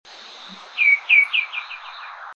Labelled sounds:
White-winged Becard (Pachyramphus polychopterus)
- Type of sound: song
- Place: El Valle de Anton, Cocle, Panama
- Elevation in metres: 600
- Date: 2001-05-25